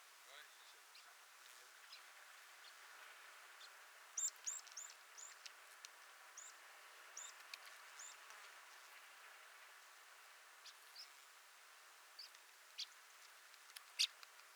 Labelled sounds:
European Rock Pipit (Anthus petrosus)